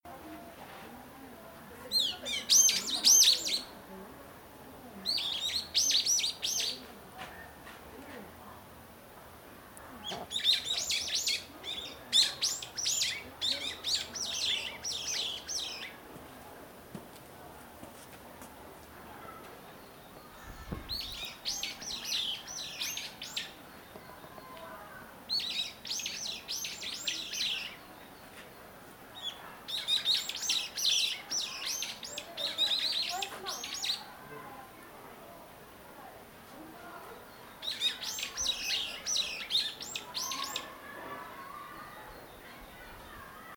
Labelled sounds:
Brown-eared Bulbul (Hypsipetes amaurotis)
- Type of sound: call
- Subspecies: amaurotis
- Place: Chilgok-gun, Gyeongsangbuk-do, South Korea
- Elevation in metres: 30
- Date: 2017-04-03 15:30